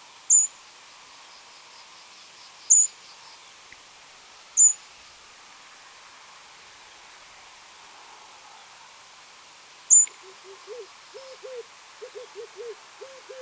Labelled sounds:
Yellow Bishop (Euplectes capensis)
- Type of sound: call